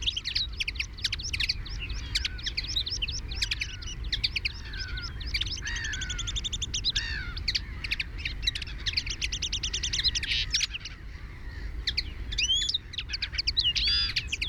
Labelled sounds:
Common Linnet (Linaria cannabina)